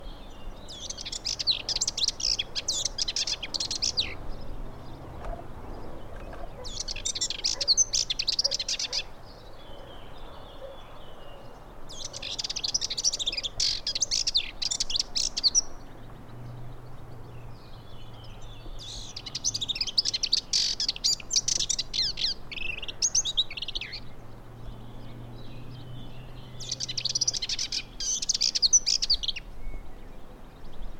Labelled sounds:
Subalpine Warbler (Sylvia cantillans)
- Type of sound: song
- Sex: male
- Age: adult
- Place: Vasche di Maccarese, Città Metropolitana di Roma, Lazio, Italy
- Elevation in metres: 0
- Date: 2021-07-14 09:00